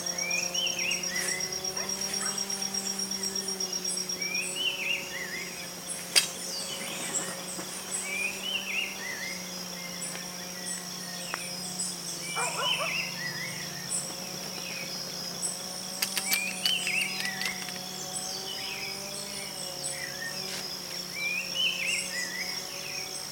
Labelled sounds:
Slate-colored Grosbeak (Saltator grossus)
- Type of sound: song
- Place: Vegachí, Antioquia, Colombia
- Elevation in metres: 900
- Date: 2016-03-09 08:00